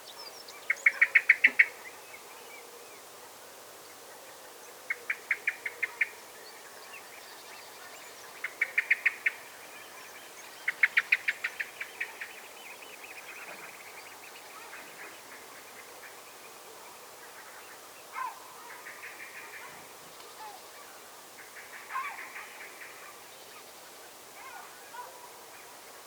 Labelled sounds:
Common Blackbird (Turdus merula)